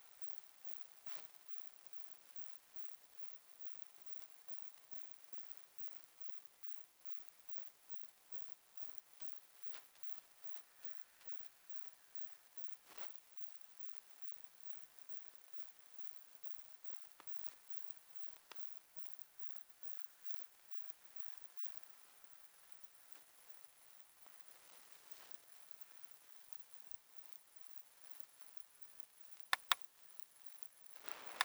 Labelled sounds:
Lost Bright Bush-cricket (Poecilimon amissus)
- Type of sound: calling song
- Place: Arrondissement d'Istres (near Vitrolles), Bouches-du-Rhone, Provence-Alpes-Côte d'Azur, France
- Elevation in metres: 110
- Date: 2023-06-02 22:30